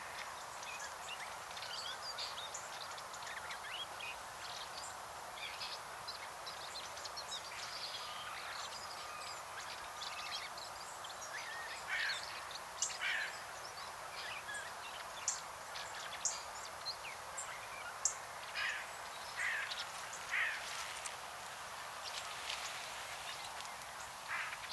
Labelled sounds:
Common Blackbird (Turdus merula)
- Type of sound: subsong
- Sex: male
- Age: adult
- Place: Zagreb, City of Zagreb, Croatia
- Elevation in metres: 110
- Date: 2022-11-24 10:30
- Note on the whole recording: Bird standing in the bush, very close, and quietly singing